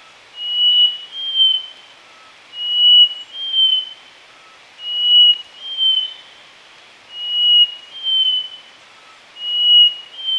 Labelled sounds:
Chestnut-breasted Wren (Cyphorhinus thoracicus)
- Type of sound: song